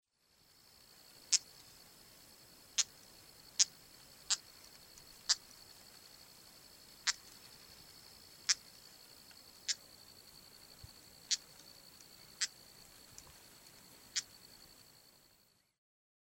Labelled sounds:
Wren-like Rushbird (Phleocryptes melanops)
- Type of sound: Call
- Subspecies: melanops
- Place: Estancia El Potrero (alrededores Puerto Unzue), Gualeguaychu_Entre Rios, Argentina
- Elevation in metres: 50